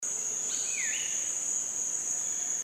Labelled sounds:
Guianan Red Cotinga (Phoenicircus carnifex)
- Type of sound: song
- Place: Almeirim/Pará, Brazil
- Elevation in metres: 80
- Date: 2011-08-02 18:30